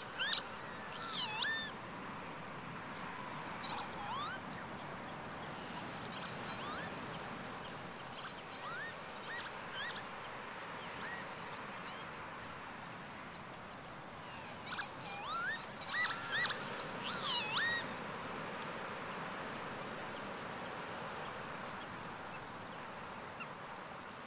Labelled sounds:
Northern Lapwing (Vanellus vanellus)
- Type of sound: nocturnal flight call